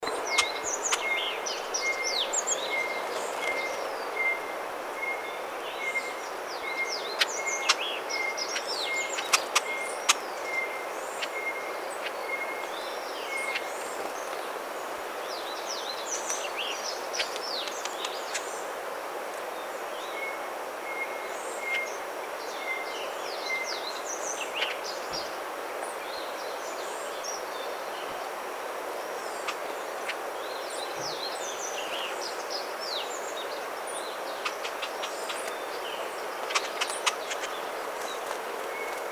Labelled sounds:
Brown-capped Weaver (Ploceus insignis)
- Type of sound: call
- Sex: female, male
- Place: Kirinyaga County, Kenya
- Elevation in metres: 2100
- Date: 2018-11-14 17:48